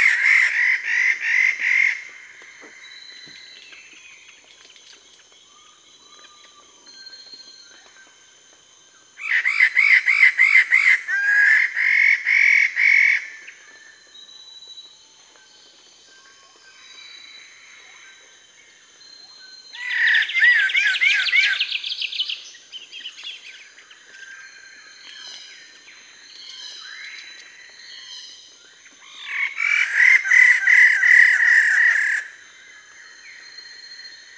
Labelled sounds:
Standardwing (Semioptera wallacii)
- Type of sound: song